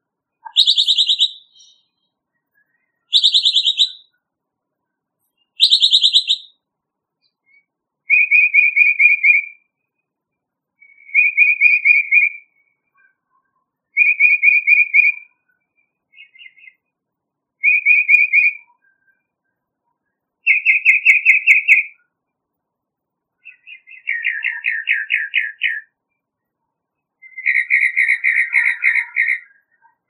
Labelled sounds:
Northern Mockingbird (Mimus polyglottos)
- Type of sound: call